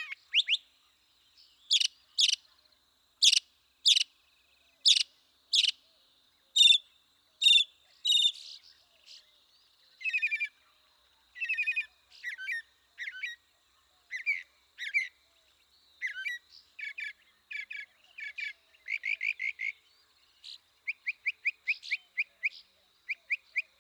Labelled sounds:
Northern Mockingbird (Mimus polyglottos)